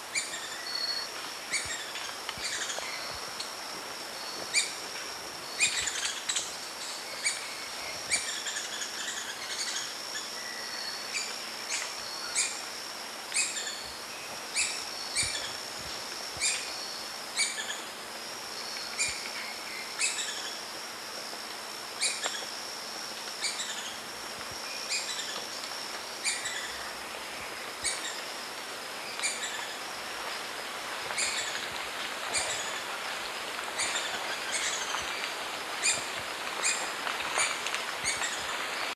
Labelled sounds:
Red-stained Woodpecker (Veniliornis affinis)
- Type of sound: call